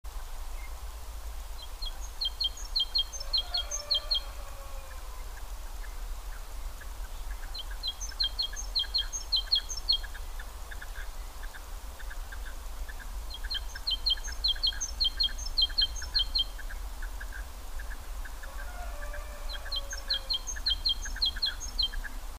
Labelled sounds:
Great Tit (Parus major)
- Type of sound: song
- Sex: male
- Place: espartinas, sevilla, andalucía, Spain
- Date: 2017-01-20